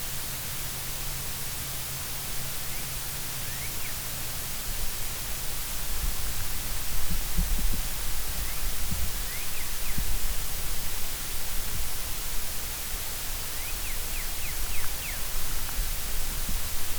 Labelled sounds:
Northern Cardinal (Cardinalis cardinalis)
- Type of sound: song